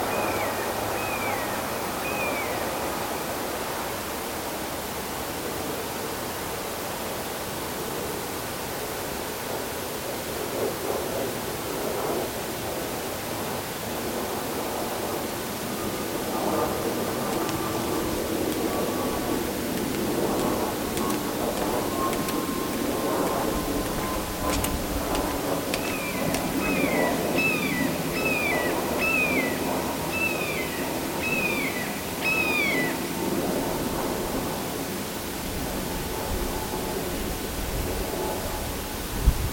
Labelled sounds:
Red-shouldered Hawk (Buteo lineatus)
- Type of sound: call
- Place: Great SWamp NWR, Morris County, New Jersey, United States
- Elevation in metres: 70
- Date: 2020-02-04 13:00
- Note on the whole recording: Fresh water swamp